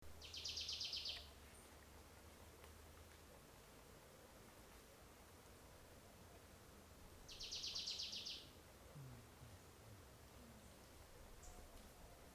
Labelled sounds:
Jamaican Vireo (Vireo modestus)
- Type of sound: song
- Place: Green Castle Estate, Robins Bay, Saint Mary Parish, Jamaica
- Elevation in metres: 70
- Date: 2015-01-16 09:30